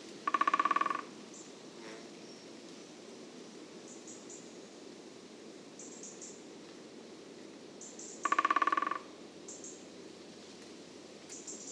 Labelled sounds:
Great Spotted Woodpecker (Dendrocopos major)
- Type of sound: drumming